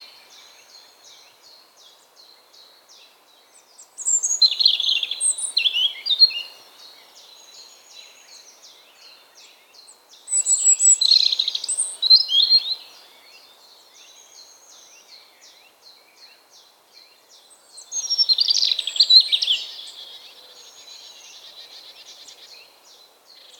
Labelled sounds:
European Robin (Erithacus rubecula)
- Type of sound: song
- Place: Siebentischwald, Augsburg, Bavarian Swabia, Bavaria, Germany
- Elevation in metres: 500
- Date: 2014-03-25 09:00